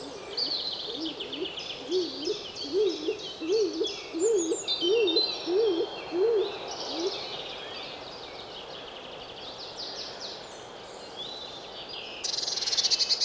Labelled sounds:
Stock Dove (Columba oenas)
- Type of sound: song, wing beats
- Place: Ville-d'Avray, Hauts-de-Seine, Île-de-France, France
- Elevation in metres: 130
- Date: 2020-04-04 07:00